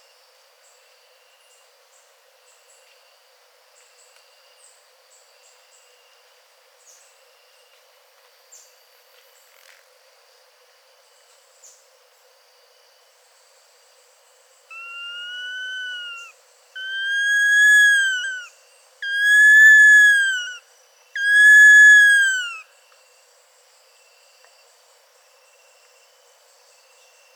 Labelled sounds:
Long-billed Woodcreeper (Nasica longirostris)
- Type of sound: song